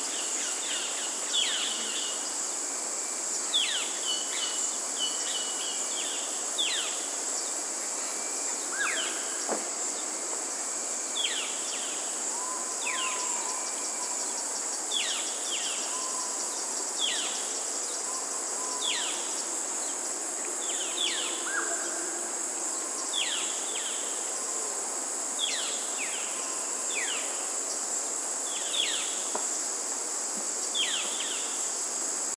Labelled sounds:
Metallic Starling (Aplonis metallica)
- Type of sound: call